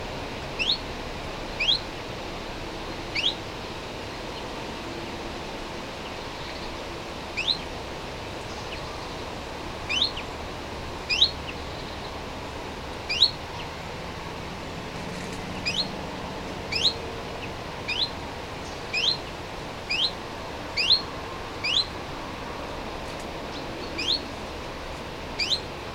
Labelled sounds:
Common Chiffchaff (Phylloscopus collybita)
- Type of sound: call
- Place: Östra Styran, Nynäshamn, Stockholms län, Sweden
- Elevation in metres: 30
- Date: 2019-09-21 08:00